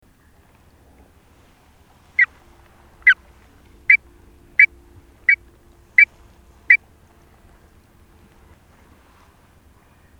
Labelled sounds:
Junin Grebe (Podiceps taczanowskii)
- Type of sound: call
- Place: Lago Junin, Junin dept., Peru
- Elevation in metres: 4100
- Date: 2013-11-18 09:15
- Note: natural vocalizations; calls from one of a pair at fairly close range. This recording was made from a boat well out onto the lake